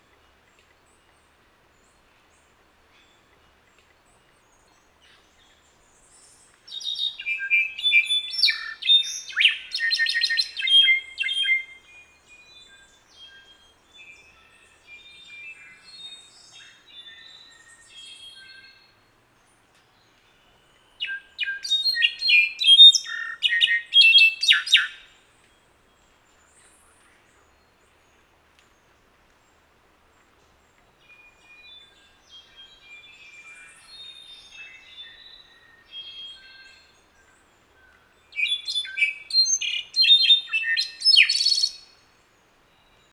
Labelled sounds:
Slate-colored Solitaire (Myadestes unicolor)
- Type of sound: song